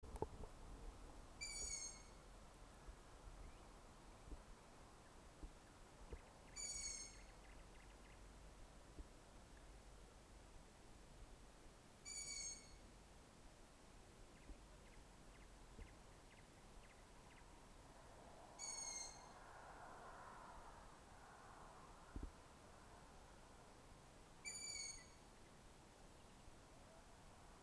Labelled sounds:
Long-eared Owl (Asio otus)
- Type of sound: begging call
- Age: juvenile
- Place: Funbo, Uppsala, Uppsala län, Sweden
- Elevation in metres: 10
- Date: 2020-05-30 00:05